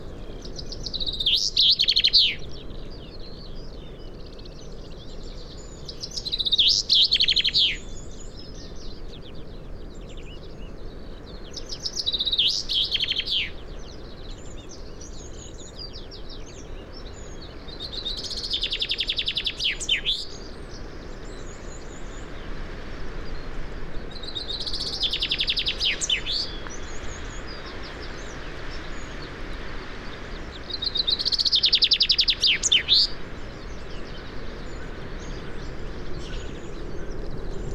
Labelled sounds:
Common Chaffinch (Fringilla coelebs)
- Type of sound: song
- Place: Derrynafinnia, County Cork, Ireland
- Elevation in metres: 0
- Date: 2021-04-17 10:00